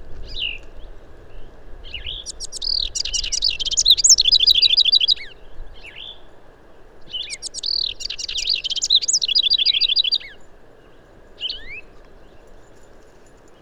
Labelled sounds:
House Wren (Troglodytes aedon)
- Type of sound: song